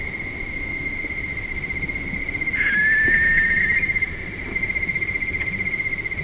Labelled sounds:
Western Barn Owl (Tyto alba)
- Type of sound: flight call
- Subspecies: alba
- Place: Località Poderone, Magliano in Toscana, Grosseto, Italy
- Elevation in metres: 130
- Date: 2008-09-28 21:30